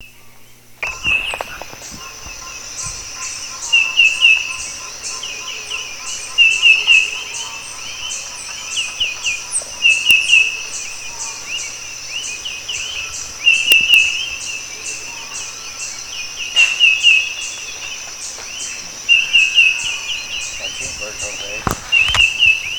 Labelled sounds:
Green Shrike-Vireo (Vireolanius pulchellus)
- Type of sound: song
- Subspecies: viridiceps
- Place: Canopy Tower, Panama
- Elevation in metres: 240
- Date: 2000-12-24